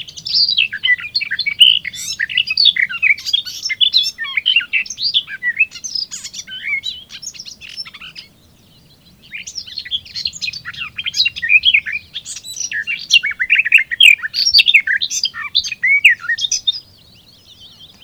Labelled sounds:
Garden Warbler (Sylvia borin)
- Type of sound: song